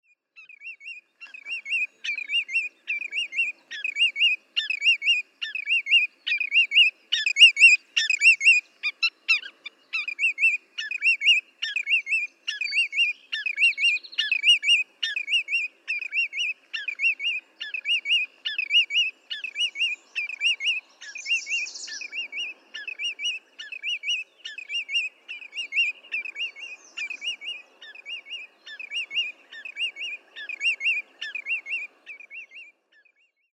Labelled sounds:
Willet (Tringa semipalmata)
- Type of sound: flight call
- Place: Plum Island, Newbury, Essex County, Massachusetts, United States
- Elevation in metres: 0
- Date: 2018-06-25 08:00